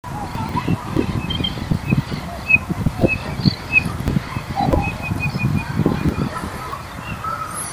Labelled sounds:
Spotted Nothura (Nothura maculosa)
- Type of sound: song
- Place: Reserva do Setor Sítio de Recreio Caraíbas-Goiânia, Goiás, Brazil
- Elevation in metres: 750
- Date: 2018-11-06 17:42